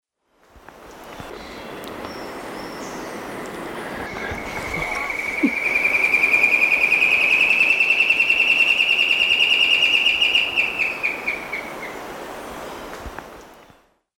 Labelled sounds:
Tyrannine Woodcreeper (Dendrocincla tyrannina)
- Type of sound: song
- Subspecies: tyrannina
- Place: Napo: 'Cabañas San Isidro', 1-2 km SW Cosanga, Ecuador
- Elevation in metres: 2050